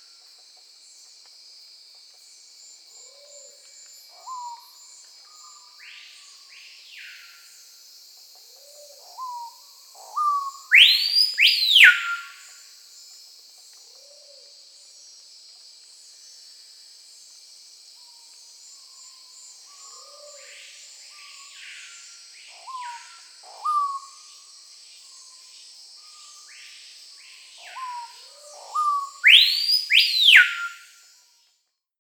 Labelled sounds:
Screaming Piha (Lipaugus vociferans)
- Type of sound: song